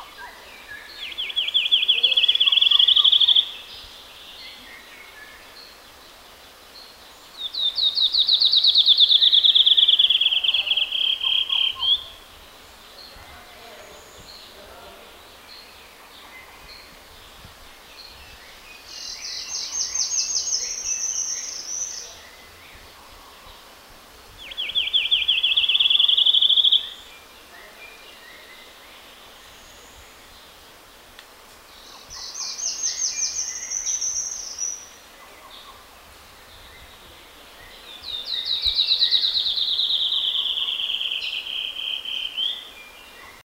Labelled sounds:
Stripe-throated Jery (Neomixis striatigula)
- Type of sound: song